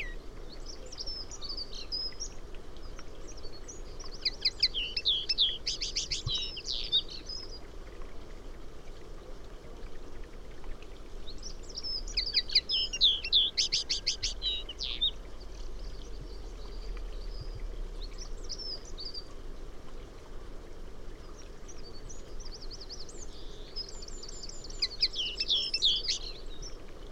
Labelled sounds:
Common Linnet (Linaria cannabina)
- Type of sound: call